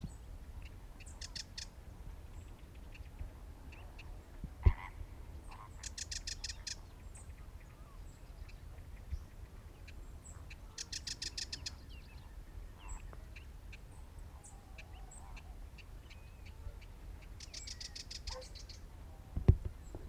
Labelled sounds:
Sardinian Warbler (Curruca melanocephala)
- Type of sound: alarm call
- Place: Didim, Aydın, Turkey
- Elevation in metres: 0
- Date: 2021-11-14 13:00